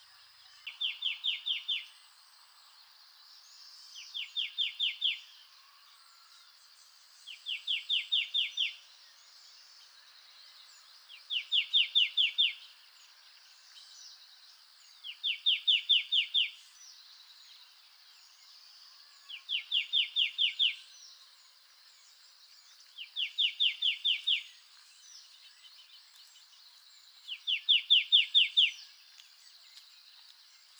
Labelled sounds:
Golden Vireo (Vireo hypochryseus)
- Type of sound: song
- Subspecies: hypochryseus
- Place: Oaxaca, San Augustin Etla, terreno de Golf, Mexico
- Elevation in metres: 1700
- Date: 2023-06-30 07:49